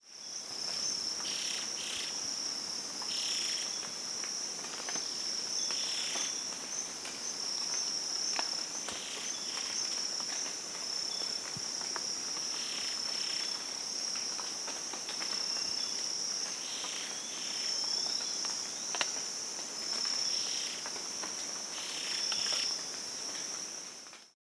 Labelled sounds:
Common Scale-backed Antbird (Willisornis poecilinotus)
- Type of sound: call
- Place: Porto Alegre camp -- Biological Dynamics of Forest Fragments Project, Brazil
- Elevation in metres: 120
- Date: 2018-07-08 08:21